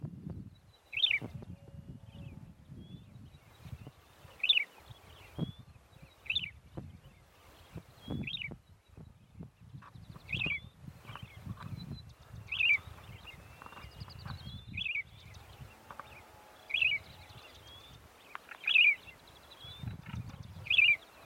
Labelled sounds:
Eastern Clapper Lark (Mirafra fasciolata)
- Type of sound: call
- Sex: male
- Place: Leeuwrand, Bloemfontein, Free State, South Africa
- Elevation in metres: 1400
- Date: 2016-11-01 05:30